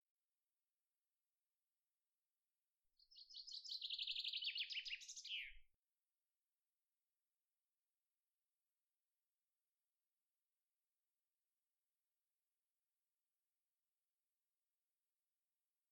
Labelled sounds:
Common Chaffinch (Fringilla coelebs)
- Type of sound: song
- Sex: male
- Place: Wimereux, Pas-de-Calais, Hauts-de-France, France
- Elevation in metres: 20
- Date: 2019-06-06 16:00